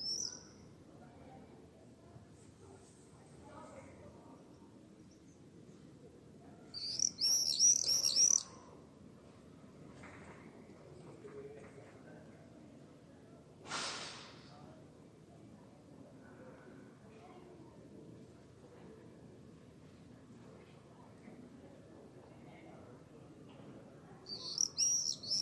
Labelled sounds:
Common Swift (Apus apus)
- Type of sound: duet